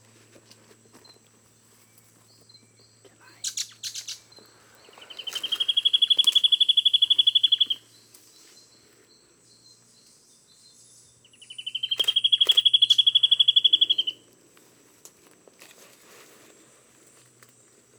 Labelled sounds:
Humaita Antbird (Myrmelastes humaythae)